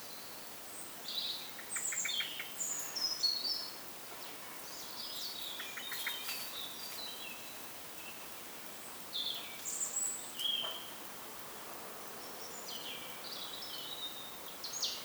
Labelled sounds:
Common Blackbird (Turdus merula)
- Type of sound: alarm call